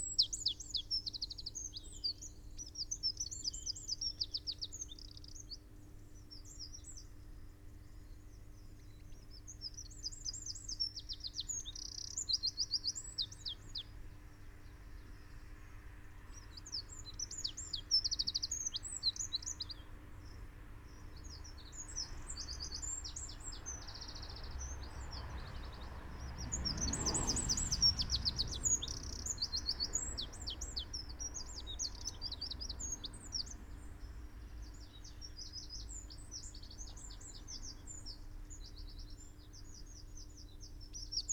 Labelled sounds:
Eurasian Wren (Troglodytes troglodytes)